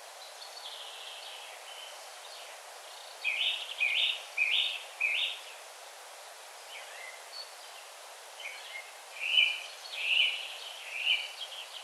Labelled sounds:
Song Thrush (Turdus philomelos)
- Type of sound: song